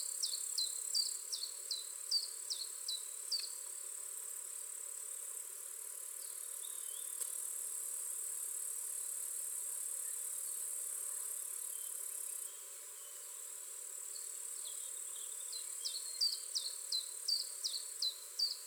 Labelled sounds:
Common Chiffchaff (Phylloscopus collybita)